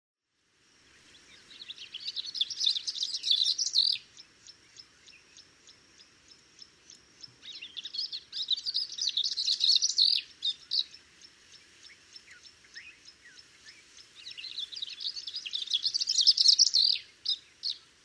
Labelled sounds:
Cape Grassbird (Sphenoeacus afer)
- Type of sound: song
- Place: Kurisa Moya, Tzaneen, Limpopo, South Africa
- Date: 2013-02-05 17:00